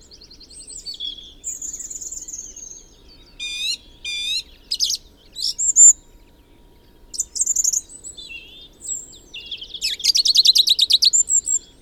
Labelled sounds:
Song Thrush (Turdus philomelos)
- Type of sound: song